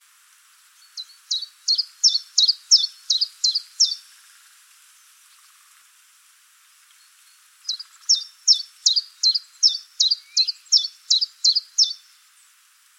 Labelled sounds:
Common Chiffchaff (Phylloscopus collybita)
- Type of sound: song
- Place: Bentveld, Zandvoort, Noord-Holland, Netherlands
- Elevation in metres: 0
- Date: 2017-03-28 10:00